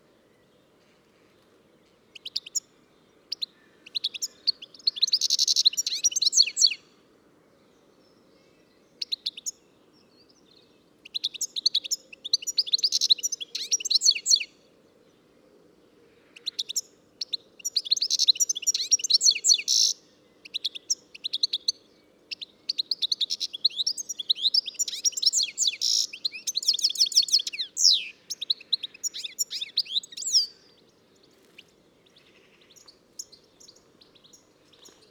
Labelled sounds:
European Goldfinch (Carduelis carduelis)
- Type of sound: song